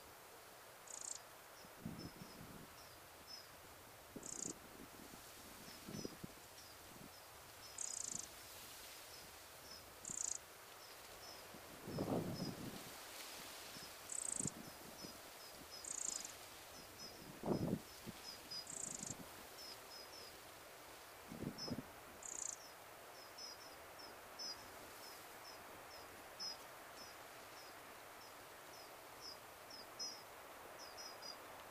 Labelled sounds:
Eurasian Wren (Troglodytes troglodytes)
- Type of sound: call